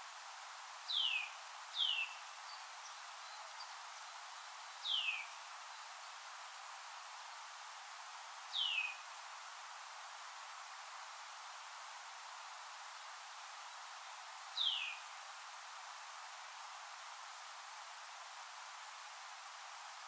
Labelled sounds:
Eurasian Nuthatch (Sitta europaea)
- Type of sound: song